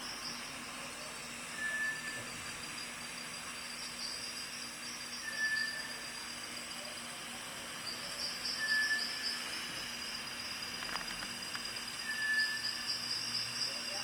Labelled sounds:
Bartlett's Tinamou (Crypturellus bartletti)
- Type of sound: song